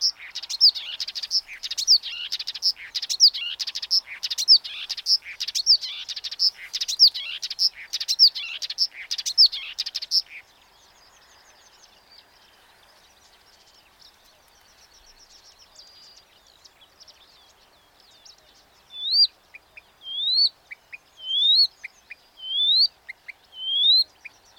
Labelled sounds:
Blyth's Reed Warbler (Acrocephalus dumetorum)
- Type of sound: song